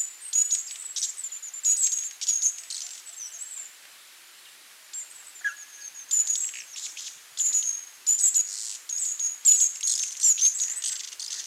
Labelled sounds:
Green-backed Firecrown (Sephanoides sephaniodes)